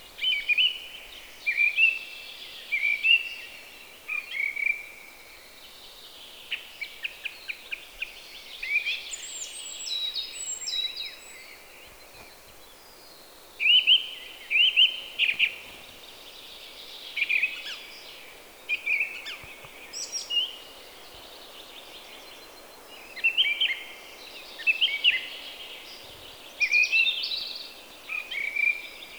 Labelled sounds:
Song Thrush (Turdus philomelos)
- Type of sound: song